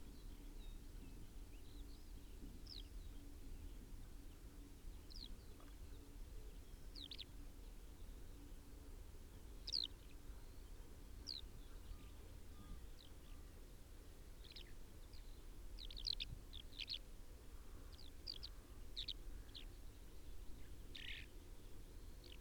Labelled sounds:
Eurasian Skylark (Alauda arvensis)
- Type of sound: flight call
- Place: Ryedale District (near Helperthorpe), North Yorkshire, England, United Kingdom
- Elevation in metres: 90
- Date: 2014-07-06 07:18
- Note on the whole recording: Skylark flight calls ... not filtered ... parabolic